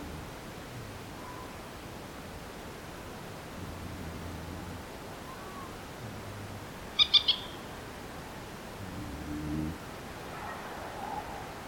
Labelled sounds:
Common Moorhen (Gallinula chloropus)
- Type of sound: nocturnal flight call
- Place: Great Britain (near Wimborne Minster), Dorset, England, United Kingdom
- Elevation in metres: 20
- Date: 2020-10-08 02:30